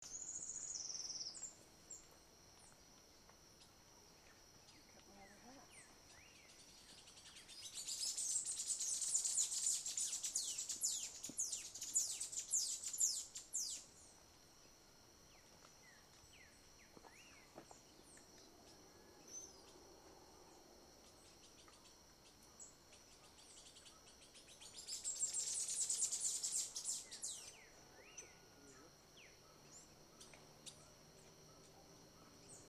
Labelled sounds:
Oleaginous Hemispingus (Sphenopsis frontalis)
- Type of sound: call, song
- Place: El 18, Valle del Cauca, Colombia
- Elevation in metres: 1900
- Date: 2010-02-02 07:00
- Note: more than one bird calling